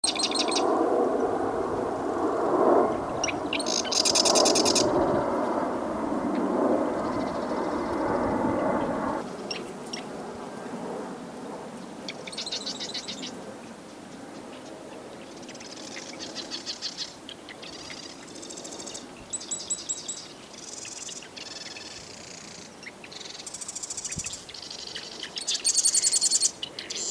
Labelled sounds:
Marsh Wren (Cistothorus palustris)
- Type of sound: song
- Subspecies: aestuarinus
- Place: Henderson Bird Viewing Preserve, Henderson, Nevada, United States
- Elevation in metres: 200
- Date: 2009-03-05
- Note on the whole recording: Several birds in the marsh here. Close to the airport